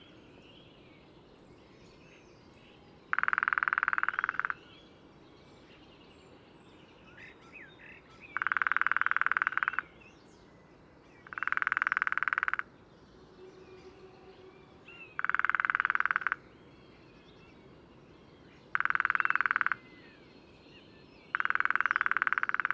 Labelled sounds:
Lesser Spotted Woodpecker (Dryobates minor)
- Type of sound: drumming